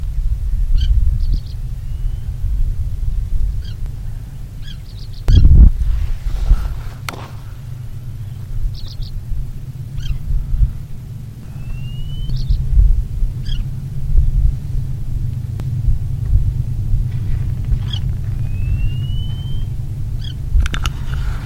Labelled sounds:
Greater Kestrel (Falco rupicoloides)
- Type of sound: call
- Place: Cradock, Stormberg District, Eastern Cape, South Africa
- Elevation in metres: 1300
- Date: 2014-11-29 07:30
- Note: I need confirmation for this call. The only other call I have access to is on Robert's and that does not match this call